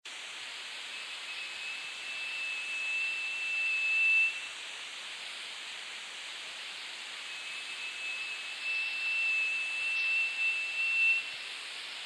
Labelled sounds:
Black-and-gold Cotinga (Lipaugus ater)
- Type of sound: song
- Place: Estação Ecológica de Bananal, Bananal, São Paulo, Brazil
- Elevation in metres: 1350
- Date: 1995-03-18 13:40
- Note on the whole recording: DCB 070-6